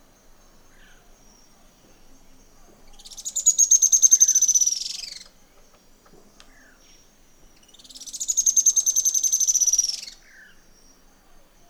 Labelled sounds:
Grey-headed Spinetail (Cranioleuca semicinerea)
- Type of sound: canto